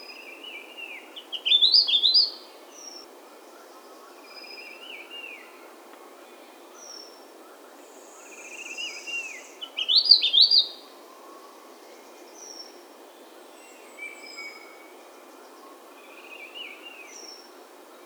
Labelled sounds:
Whistler's Warbler (Phylloscopus whistleri)
- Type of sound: song